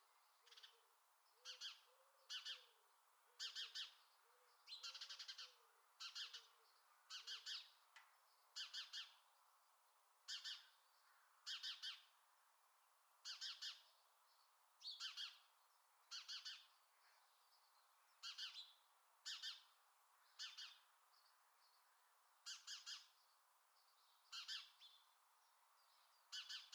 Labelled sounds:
House Sparrow (Passer domesticus)
- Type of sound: call
- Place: Arnhem, Arnhem, Gelderland, Netherlands
- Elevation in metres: 10
- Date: 2016-05-01 07:47